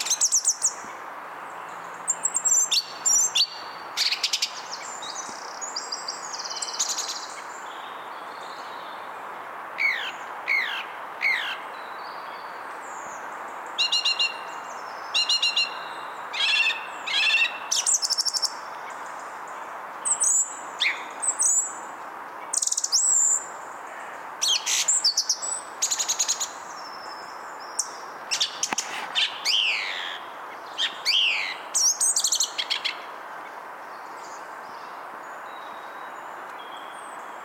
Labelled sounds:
Song Thrush (Turdus philomelos)
- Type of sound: song